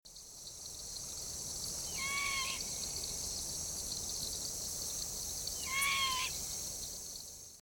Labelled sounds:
Great Horned Owl (Bubo virginianus)
- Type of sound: call
- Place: Guatemala fields near Kourou - French Guiana, French Guiana
- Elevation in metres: 1
- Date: 2008-07-09 22:00